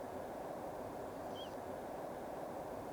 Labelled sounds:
Little Ringed Plover (Charadrius dubius)
- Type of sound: nocturnal flight call
- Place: Saja and Nansa valleys (near Puente San Miguel), Cantabria, Cantabria, Spain
- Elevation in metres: 40
- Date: 2020-04-29 05:37